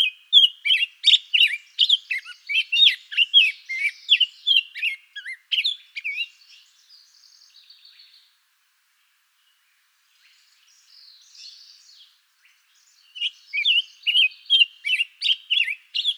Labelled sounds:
Black-headed Grosbeak (Pheucticus melanocephalus)
- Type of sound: song